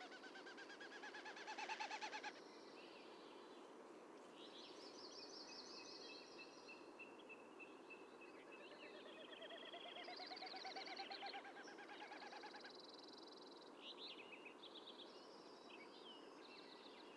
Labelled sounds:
Wilson's Snipe (Gallinago delicata)
- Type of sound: song